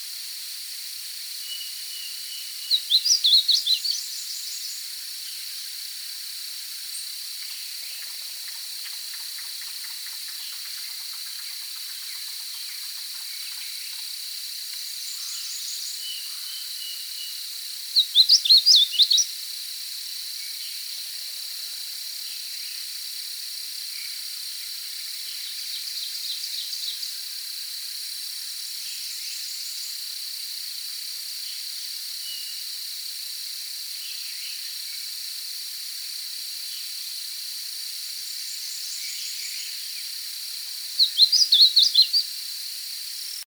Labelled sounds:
Painted Bunting (Passerina ciris)
- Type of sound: song